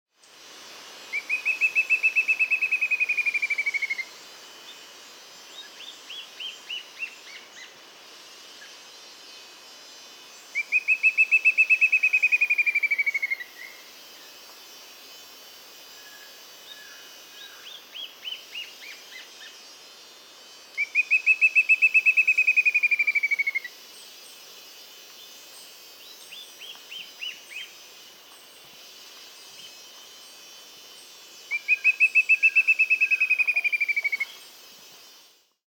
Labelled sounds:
Spot-crowned Antvireo (Dysithamnus puncticeps)
- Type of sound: song
- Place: Pipeline road, Panama
- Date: 2015-02-25 10:00